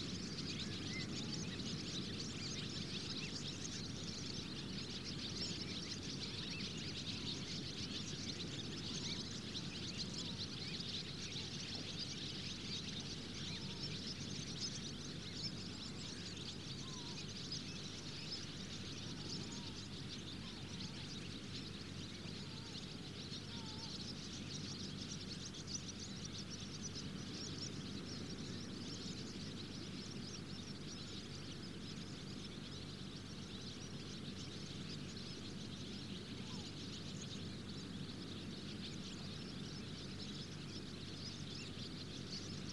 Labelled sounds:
Barn Swallow (Hirundo rustica)
- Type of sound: call